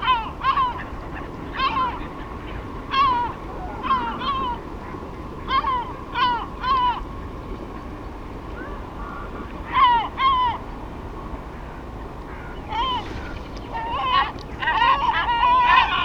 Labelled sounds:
Yellow-legged Gull (Larus michahellis)